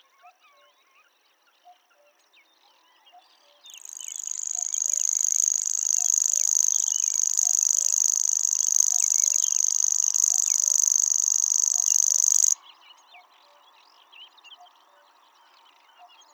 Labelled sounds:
Common Grasshopper Warbler (Locustella naevia)
- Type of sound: song